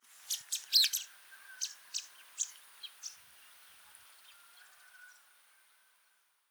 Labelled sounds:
Paddyfield Pipit (Anthus rufulus)
- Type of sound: flight call
- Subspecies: rufulus
- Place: That Luang (south), Vientiane Prefecture, Laos
- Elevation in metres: 170
- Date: 2022-02-10 07:30
- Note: Richard's Pipit calling once (3rd call in recording)